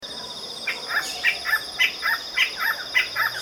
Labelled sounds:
Jet Antbird (Cercomacra nigricans)
- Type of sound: song
- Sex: male
- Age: adult
- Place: Talauta, El Peñón, Cundinamarca, Colombia
- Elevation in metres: 1000
- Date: 2020-09-09 10:30